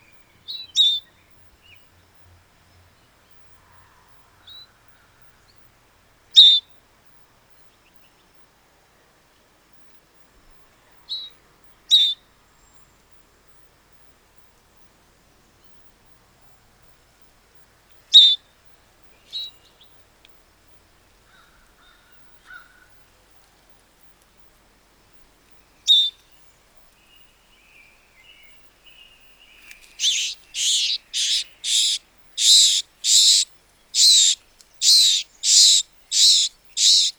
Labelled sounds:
Song Sparrow (Melospiza melodia)
- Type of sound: call